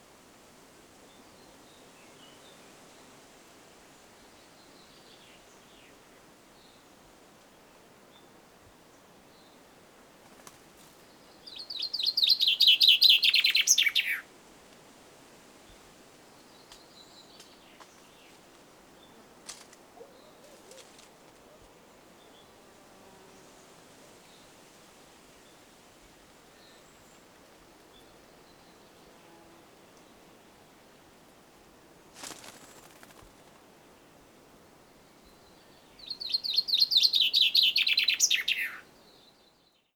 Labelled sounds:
Common Chaffinch (Fringilla coelebs)
- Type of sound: song